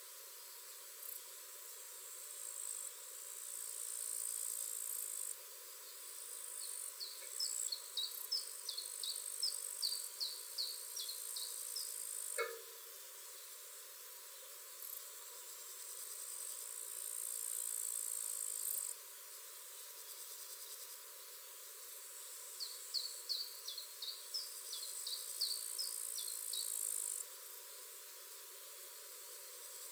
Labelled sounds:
Common Chiffchaff (Phylloscopus collybita)
- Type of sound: song